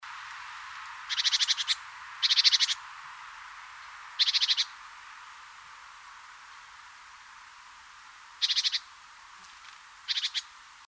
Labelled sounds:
Great Tit (Parus major)
- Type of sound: call
- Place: Mammendorf, Oberbayern, Bayern, Germany
- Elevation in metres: 550
- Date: 2017-08-06 08:00